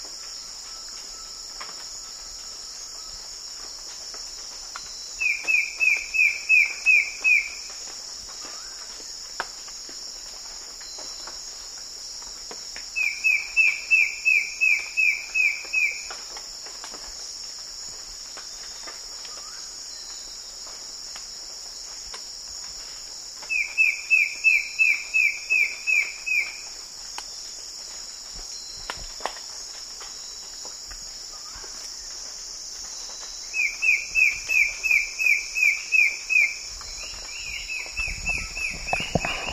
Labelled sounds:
Black-headed Antbird (Percnostola rufifrons)
- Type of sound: song